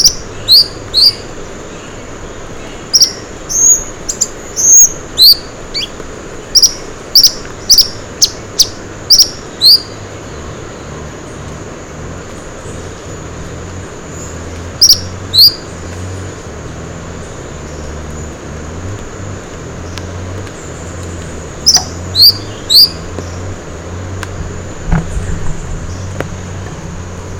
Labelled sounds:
Scaly-breasted Hummingbird (Phaeochroa cuvierii)
- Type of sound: song